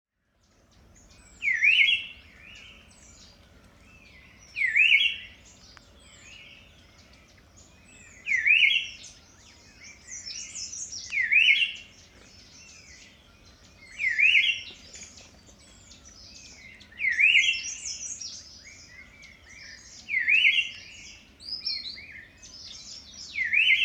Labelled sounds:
Chestnut-crowned Laughingthrush (Trochalopteron erythrocephalum)
- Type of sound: song
- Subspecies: kali
- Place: Shivapuri National Park, Kathmandu, Bagmati Province, Nepal
- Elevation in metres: 2400
- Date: 2023-03-14 09:30